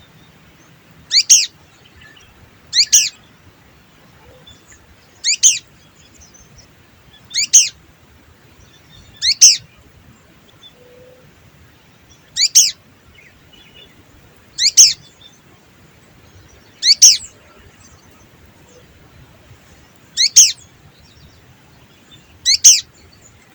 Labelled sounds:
Pale-breasted Spinetail (Synallaxis albescens)
- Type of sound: aberrant, song
- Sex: male
- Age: adult
- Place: Taratara, Venezuela
- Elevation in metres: 40
- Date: 2021-03-14 16:00
- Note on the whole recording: Grabado en Taratara Municipio Colina Estado Falcón Venezuela